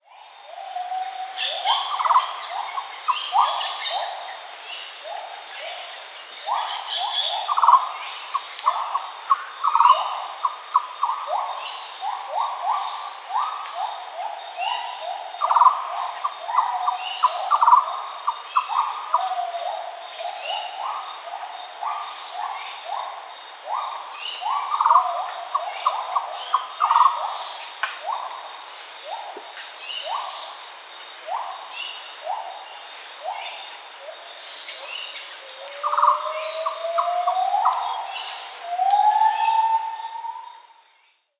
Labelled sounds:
Yellow-crowned Barbet (Psilopogon henricii)
- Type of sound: song
- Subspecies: henricii
- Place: Johor, Panti Forest Reserve, Malaysia
- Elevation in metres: 10
- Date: 2019-06-29 10:30